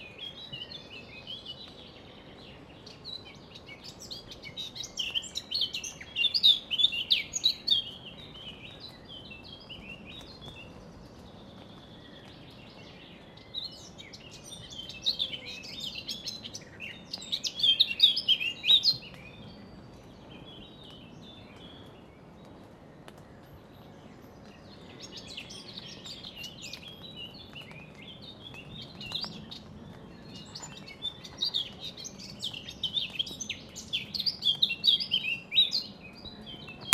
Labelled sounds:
Eurasian Blackcap (Sylvia atricapilla)
- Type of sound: song
- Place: Ustya, Mykolaivs'kyi district, L'vivs'ka oblast, Ukraine
- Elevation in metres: 260
- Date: 2021-06-06 13:30